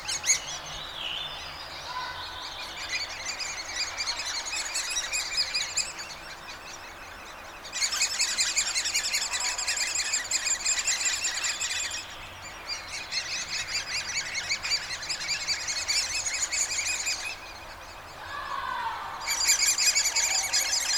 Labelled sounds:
Great Spotted Woodpecker (Dendrocopos major)
- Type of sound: begging call